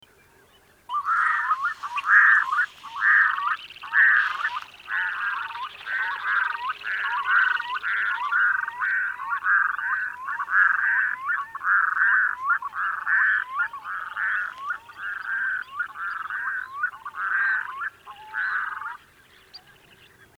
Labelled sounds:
Red-throated Loon (Gavia stellata)
- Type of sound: song
- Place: Ikroavik Lake, Barrow, North Slope Borough, Alaska, United States
- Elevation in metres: 10
- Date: 2013-06-14 01:15
- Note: natural vocalizations; duet song from an unseen pair of birds on a distant lake